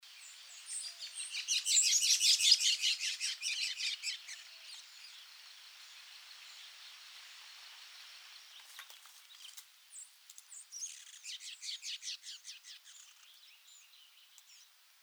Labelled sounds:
Abert's Towhee (Melozone aberti)
- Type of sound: duet
- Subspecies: aberti
- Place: San Simon Cienega, Cochise County, Arizona, United States
- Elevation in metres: 1100
- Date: 2009-08-08 08:04
- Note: 2nd cut of these individuals; [previously used subspecies 'vorhiesi' used by Phillips et al. not used by IOC now]